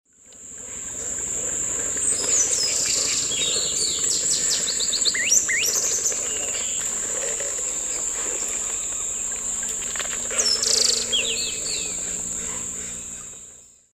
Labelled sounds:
Shiny Cowbird (Molothrus bonariensis)
- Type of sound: song
- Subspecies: riparius
- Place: Orellana: Laguna Añangu ('Napo Wildlife Center'), s-bank Río Napo, Ecuador
- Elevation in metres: 235